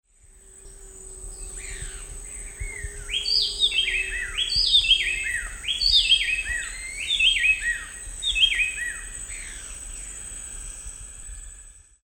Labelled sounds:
White-breasted Wood Wren (Henicorhina leucosticta)
- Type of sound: duet
- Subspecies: inornata
- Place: Esmeraldas: Playa de Oro, village and vicinity, Río Santiago, Ecuador
- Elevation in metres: 350
- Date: 1997-09-16